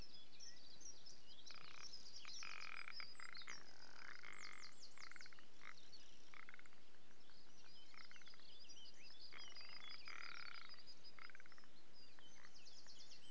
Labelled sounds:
Rock Ptarmigan (Lagopus muta)
- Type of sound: song
- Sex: male
- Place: Val Pelouse, France
- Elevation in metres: 1950
- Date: 2023-06-19 05:30